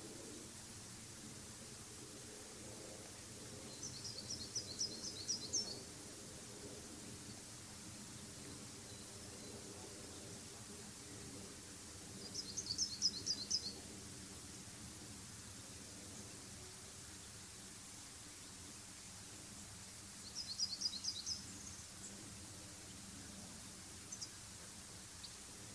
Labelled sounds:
Coal Tit (Periparus ater)